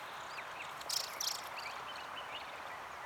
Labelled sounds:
Curve-billed Thrasher (Toxostoma curvirostre)
- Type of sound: begging call
- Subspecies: palmeri
- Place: Mesa, Maricopa County, Arizona, United States
- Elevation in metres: 360
- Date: 2017-10-07 07:40
- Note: Rattle-like begging call (presumptive) from several members of a family group, in arid semi-urban habitat. Recording high-pass filtered